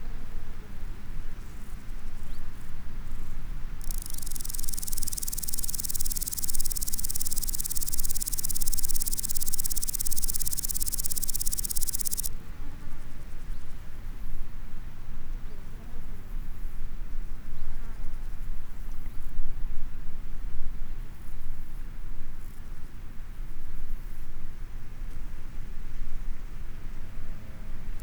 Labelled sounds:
Woodland Grasshopper (Omocestus rufipes)
- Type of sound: calling song
- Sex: male
- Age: adult
- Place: Arrondissement de Vichy (near Le Breuil), Allier, Auvergne-Rhône-Alpes, France
- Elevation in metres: 360
- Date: 2023-09-09 17:30